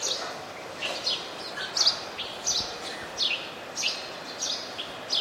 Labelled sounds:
House Sparrow (Passer domesticus)
- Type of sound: call
- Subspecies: indicus
- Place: Kothrud, Pune, Maharashtra, India
- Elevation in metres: 600
- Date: 2011-01-18 07:12